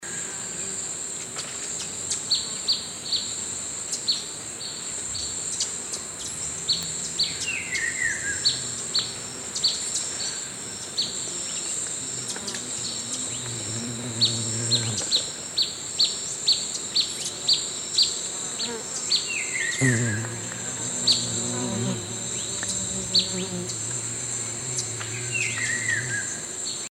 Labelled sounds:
Blackish Pewee (Contopus nigrescens)
- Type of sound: call
- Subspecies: nigrescens
- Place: Pastaza: Churunalpi, 5 km N Canelos, Ecuador
- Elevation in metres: 600
- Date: 1996-09-15 15:09